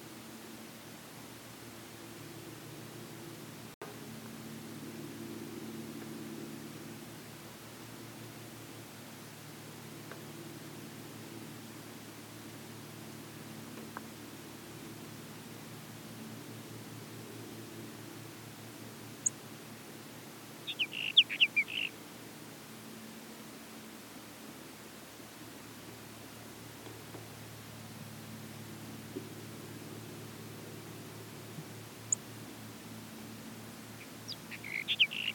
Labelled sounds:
Bell's Sparrow (Artemisiospiza belli)